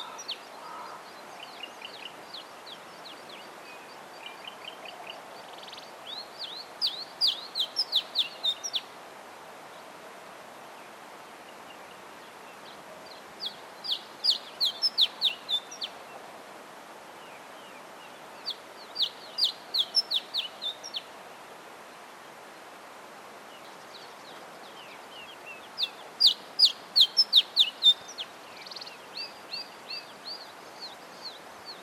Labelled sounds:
Cape Bunting (Emberiza capensis)
- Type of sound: song